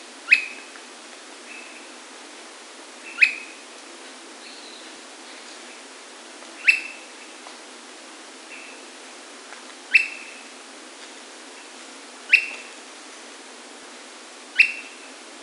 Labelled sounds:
Brown-crested Flycatcher (Myiarchus tyrannulus)
- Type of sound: song
- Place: Near Faz Araçatuba, Lambari D'Oeste, Mato Grosso, Brazil
- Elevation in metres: 220
- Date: 2013-06-22 07:30